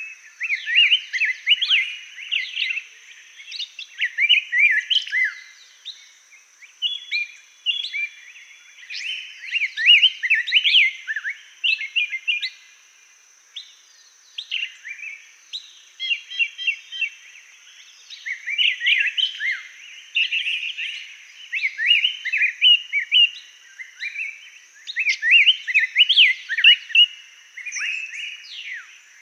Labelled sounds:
Yellow Grosbeak (Pheucticus chrysopeplus)
- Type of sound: song